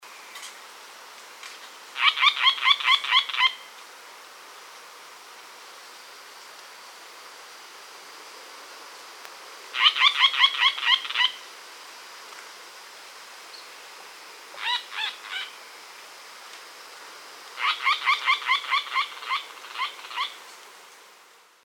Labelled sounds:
Pale-bellied Tyrant-Manakin (Neopelma pallescens)
- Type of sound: call
- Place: Chapada do Araripe. National Forest above Crato, Brazil
- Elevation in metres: 900
- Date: 2001-11-14 15:06